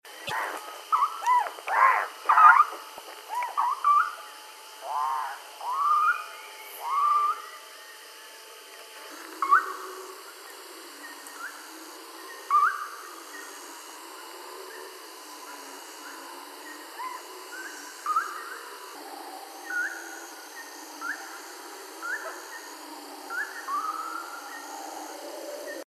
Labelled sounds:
Short-tailed Nighthawk (Lurocalis semitorquatus)
- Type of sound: call, song
- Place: Fazenda Renova, Taguatinga, Tocantins, Brazil
- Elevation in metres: 480
- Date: 2019-11-01 05:00